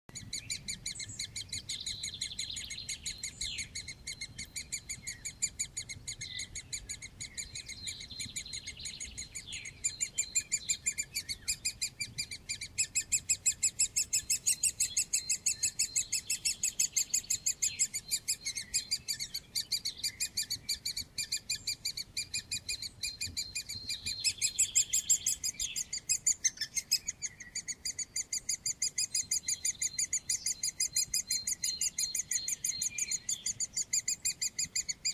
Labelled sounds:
Great Spotted Woodpecker (Dendrocopos major)
- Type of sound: begging call
- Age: juvenile
- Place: Oder-Spree (near Spreenhagen), Brandenburg, Germany
- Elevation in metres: 40
- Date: 2015-06-07 09:30